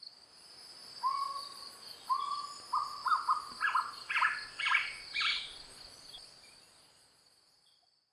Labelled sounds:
Asian Barred Owlet (Glaucidium cuculoides)
- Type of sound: song
- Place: Phou Phanang (Tun Wealth), Vientiane Prefecture, Laos
- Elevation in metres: 180
- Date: 2021-10-18 08:00